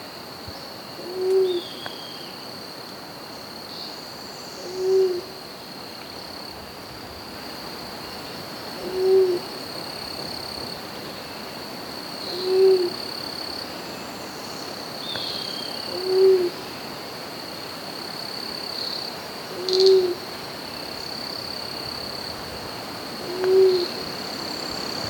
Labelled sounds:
White-throated Quail-Dove (Zentrygon frenata)
- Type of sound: song